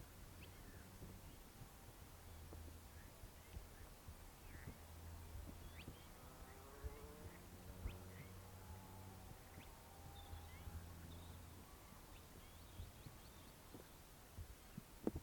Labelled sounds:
Spotted Crake (Porzana porzana)
- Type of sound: song
- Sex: male
- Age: adult
- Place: Arrondissement d'Abbeville (near Ponthoile), Somme, Hauts-de-France, France
- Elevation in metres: 0
- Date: 2021-06-30 22:36